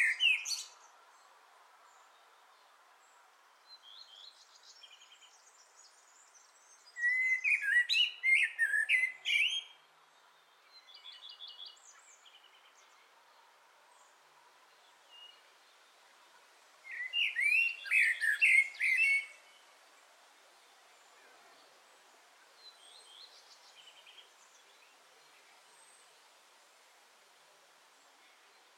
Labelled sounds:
Common Blackbird (Turdus merula)
- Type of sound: song